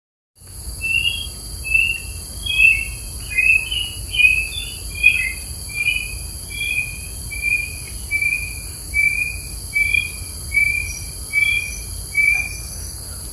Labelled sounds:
Rusty-breasted Cuckoo (Cacomantis sepulcralis)
- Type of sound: song
- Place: Kranji Marshes, Singapore
- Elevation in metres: 0
- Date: 2020-06-20 10:00